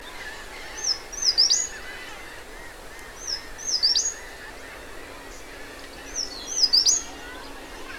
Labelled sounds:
Cabanis's Wren (Cantorchilus modestus)
- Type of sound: song, short song
- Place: Boca del Cielo, Chiapas 0 -, Mexico
- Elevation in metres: 20
- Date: 2001-03-17 11:30